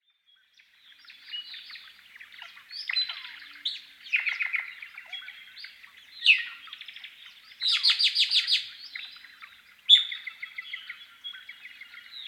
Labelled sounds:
White-fronted Honeyeater (Purnella albifrons)
- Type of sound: song
- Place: Nombinnie Nature Reserve, Euabalong, New South Wales, Australia
- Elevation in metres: 160
- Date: 2013-10-11 05:30